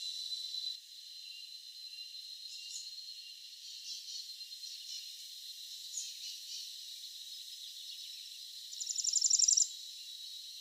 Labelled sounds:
Tropical Parula (Setophaga pitiayumi)
- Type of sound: song